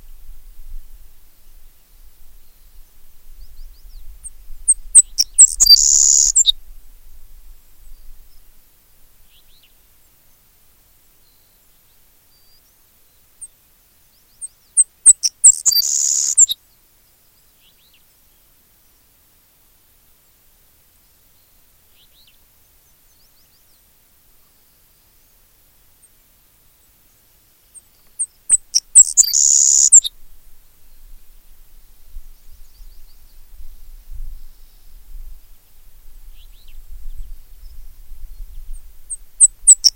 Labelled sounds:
Savannah Sparrow (Passerculus sandwichensis)
- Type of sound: song